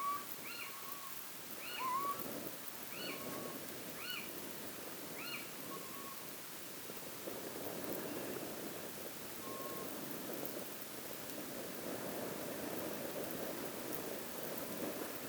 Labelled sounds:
Little Owl (Athene noctua)